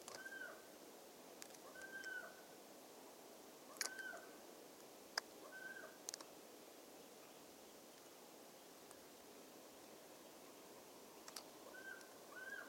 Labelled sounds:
Northern Goshawk (Accipiter gentilis)
- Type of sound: call